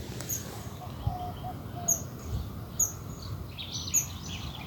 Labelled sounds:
Azure Kingfisher (Ceyx azureus)
- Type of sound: call
- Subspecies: ruficollaris
- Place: Lee Point, Darwin Municipality, Northern Territory, Australia
- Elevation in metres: 10
- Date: 2022-06-27 07:30